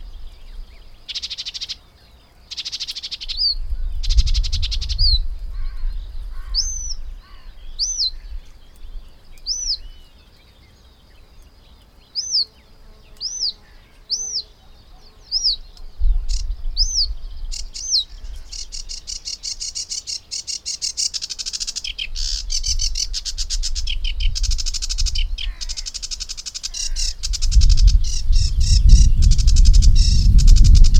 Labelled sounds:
Sedge Warbler (Acrocephalus schoenobaenus)
- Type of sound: song